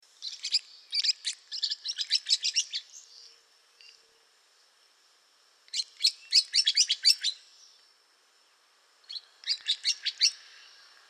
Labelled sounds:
Cobalt-rumped Parrotlet (Forpus xanthopterygius)
- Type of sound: call
- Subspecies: flavescens
- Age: adult
- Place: Barba Azul Nature Reserve, Beni, Bolivia
- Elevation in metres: 150
- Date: 2021-11-12 10:29
- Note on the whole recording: flew in at the start and continued calling while perched; increasingly loud overlay of Blue-grey Saltator